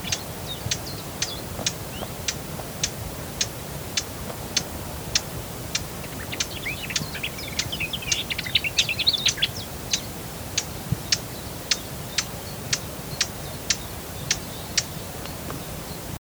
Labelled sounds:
Lesser Whitethroat (Curruca curruca)
- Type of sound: call